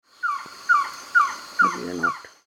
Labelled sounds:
Red-headed Trogon (Harpactes erythrocephalus)
- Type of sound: call
- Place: Dosdewa Forest Trail, Karimganj, Assam, India
- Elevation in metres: 80
- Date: 2018-12-29 12:00